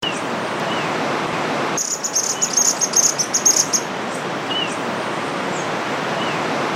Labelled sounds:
Torrent Tyrannulet (Serpophaga cinerea)
- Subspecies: cinerea
- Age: adult
- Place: Western slopes of the Cordillera Central; Quindío Plateu; Department of Quindío, Pijao, Vereda Guamal_Pizarras; Upstream from Pijao on the right bank of the middle Lejos River., Colombia
- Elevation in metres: 1681
- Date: 2020-10-10 12:08
- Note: A couple, flying between trees and some other perching points, singing each time they flew. Note: Normalized to -3 db. Edited in Ocean Audio